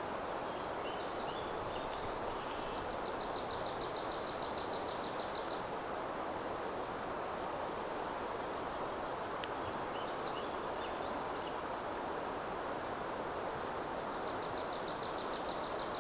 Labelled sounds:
Arctic Warbler (Phylloscopus borealis)
- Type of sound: song